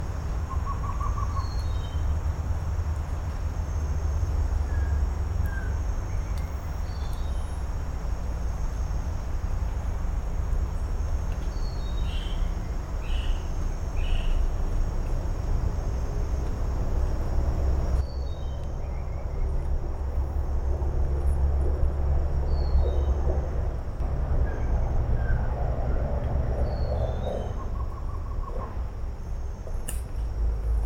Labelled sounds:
Lattice-tailed Trogon (Trogon clathratus)
- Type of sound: masl approx song
- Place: Quebrada Gonzales Trail, Costa Rica
- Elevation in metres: 500
- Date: 2022-04-13 10:30